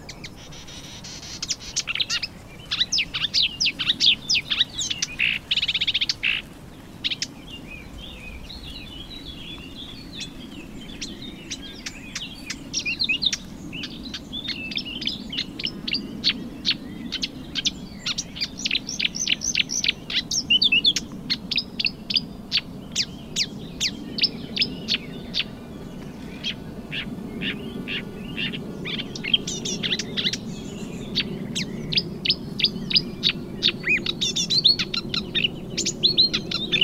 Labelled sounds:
Marsh Warbler (Acrocephalus palustris)
- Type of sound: song